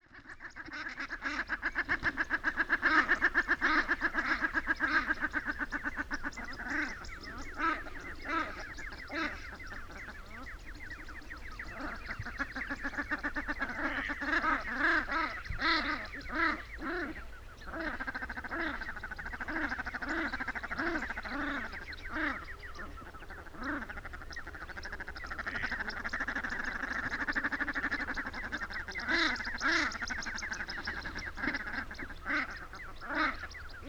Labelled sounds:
Common Shelduck (Tadorna tadorna)
- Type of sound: call
- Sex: female, male
- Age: adult
- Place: La Mancha (near Miguel Esteban), Toledo, Castile-La Mancha, Spain
- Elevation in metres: 650
- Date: 2023-03-12 19:00